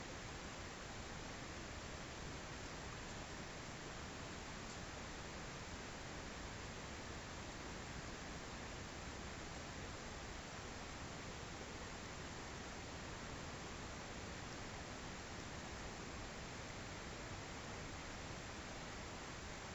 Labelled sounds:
Tawny Owl (Strix aluco)
- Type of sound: song